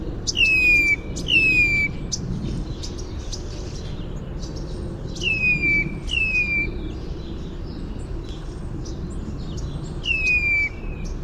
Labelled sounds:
Rufous-backed Thrush (Turdus rufopalliatus)
- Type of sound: call
- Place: Mx, Distrito Federal, Lomas de Bezares, Calle Colina, Mexico
- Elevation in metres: 2400
- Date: 2016-03-02 07:00